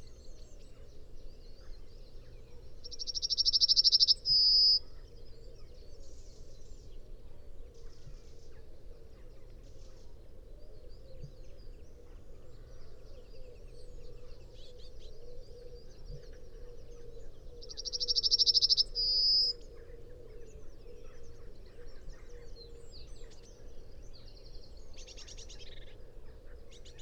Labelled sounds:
Yellowhammer (Emberiza citrinella)
- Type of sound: song